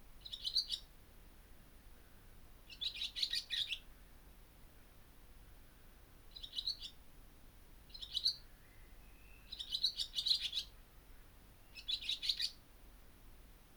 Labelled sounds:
Barn Swallow (Hirundo rustica)
- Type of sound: song